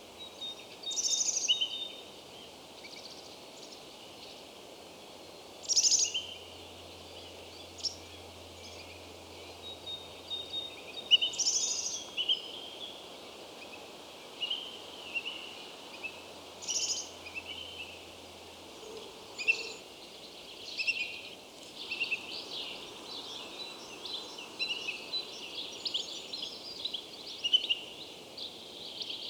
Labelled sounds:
Booted Eagle (Hieraaetus pennatus)